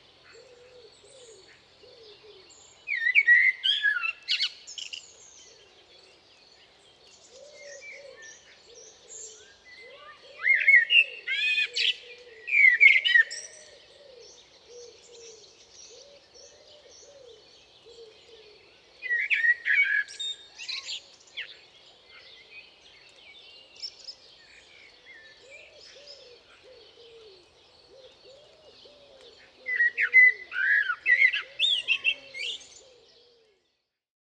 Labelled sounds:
Common Blackbird (Turdus merula)
- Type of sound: song